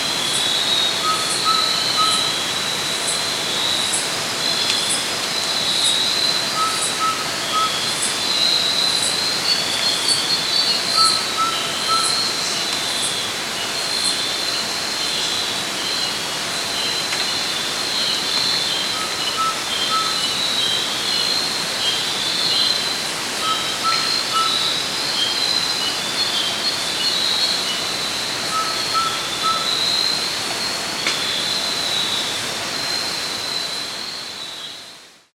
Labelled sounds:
Subtropical Pygmy Owl (Glaucidium parkeri)
- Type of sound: song